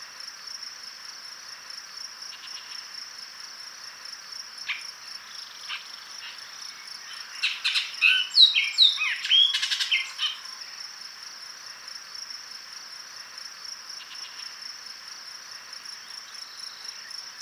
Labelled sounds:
Bullock's Oriole (Icterus bullockii)